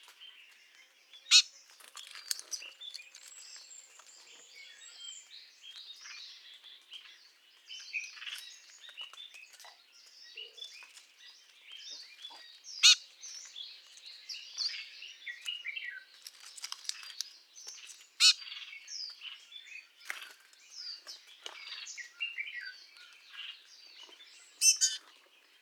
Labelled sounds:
White-bellied Erpornis (Erpornis zantholeuca)
- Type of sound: call